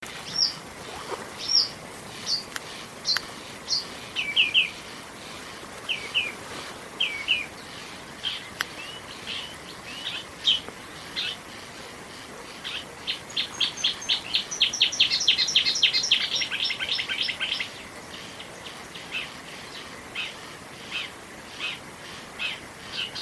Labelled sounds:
Marsh Warbler (Acrocephalus palustris)
- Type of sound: song
- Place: Bagno Wizna, Podlaskie region, Poland
- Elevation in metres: 70
- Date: 2009-06-09